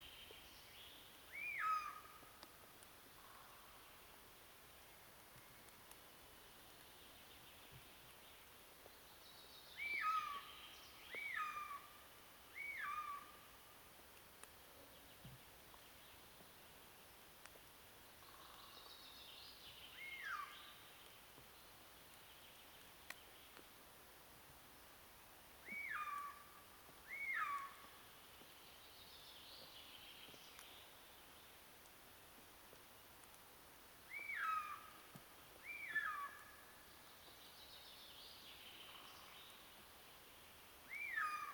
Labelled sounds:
Eurasian Jay (Garrulus glandarius)
- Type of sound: call, song
- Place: Elspeet, Nunspeet, Gelderland, Netherlands
- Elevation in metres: 50
- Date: 2015-05-11 06:30